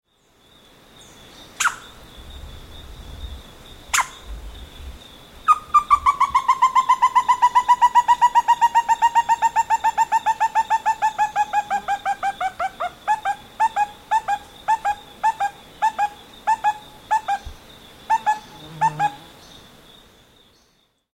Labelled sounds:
Stresemann's Bristlefront (Merulaxis stresemanni)
- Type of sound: call, song
- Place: Balbina Forest, Bandeira, MG, Brazil
- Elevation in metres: 700
- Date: 2008-08-26 11:30
- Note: Given by a bird in female type plumage in response to playback